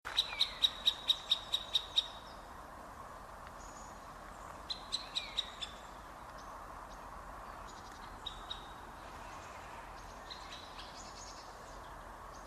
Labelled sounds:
Middle Spotted Woodpecker (Dendrocoptes medius)
- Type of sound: flight call
- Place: Königstuhl Heidelberg, Germany
- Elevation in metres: 550
- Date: 2019-02-20 10:35